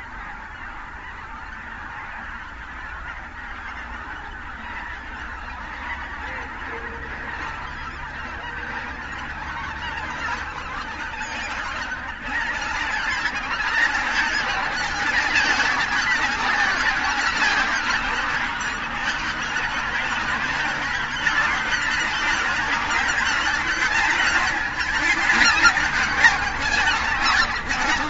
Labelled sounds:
Greater White-fronted Goose (Anser albifrons)
- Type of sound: call